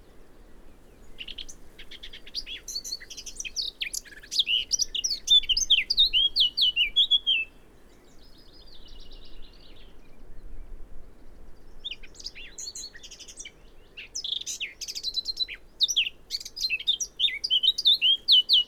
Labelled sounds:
Eurasian Blackcap (Sylvia atricapilla)
- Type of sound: song